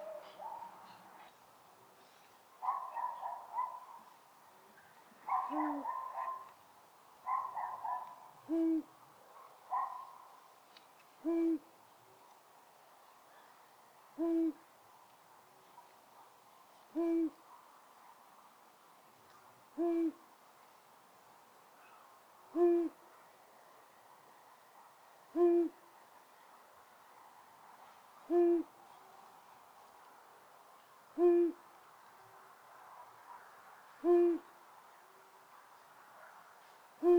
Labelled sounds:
Long-eared Owl (Asio otus)
- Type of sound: call